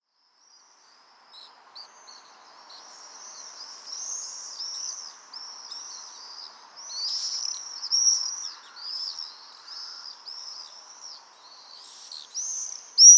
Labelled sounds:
Common Swift (Apus apus)
- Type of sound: flight call
- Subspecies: apus
- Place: Verona, Veneto, Italy
- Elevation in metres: 70
- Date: 2014-06-29 07:30
- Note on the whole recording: some wingbeats 1:14 to 1:40